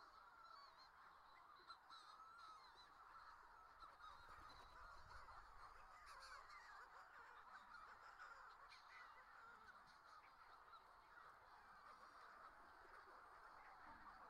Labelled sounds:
Manx Shearwater (Puffinus puffinus)